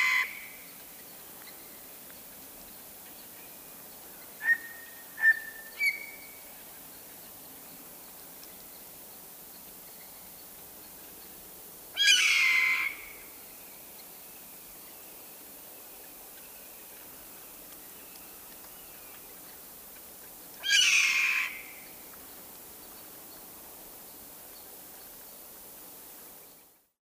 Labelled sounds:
Steller's Jay (Cyanocitta stelleri)
- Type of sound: call